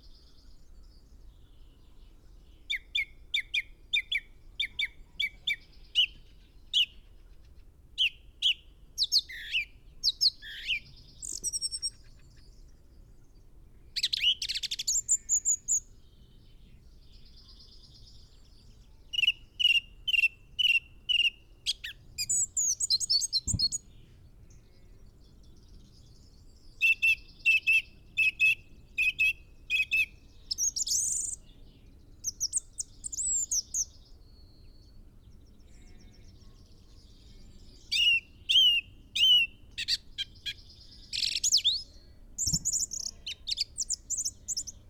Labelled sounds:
Song Thrush (Turdus philomelos)
- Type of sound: song